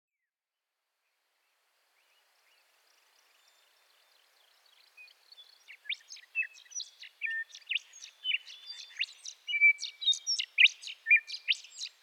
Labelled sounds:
Rufous Songlark (Cincloramphus mathewsi)
- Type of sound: song
- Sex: male
- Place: Mount Wood Homestead area, Sturt NP, New South Wales, Australia
- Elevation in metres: 130
- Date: 2020-08-28 08:00